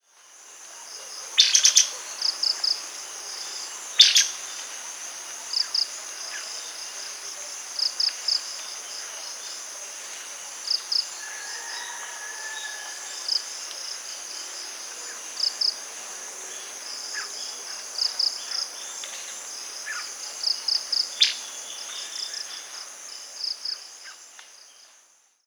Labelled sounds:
Palawan Bulbul (Alophoixus frater)
- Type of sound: call
- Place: Mt Calvary SDMM, Puerto Princesa, Palawan, Philippines
- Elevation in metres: 50
- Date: 2024-03-20 17:59